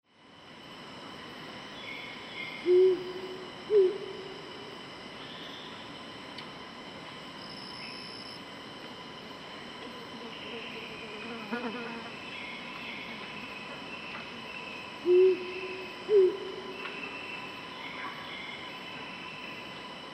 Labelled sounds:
Ivory-billed Coucal (Centropus menbeki)
- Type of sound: song
- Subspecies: menbeki
- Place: Nekiei, Wario River, East Sepik Province, Papua New Guinea
- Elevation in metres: 65
- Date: 2011-02-26 11:15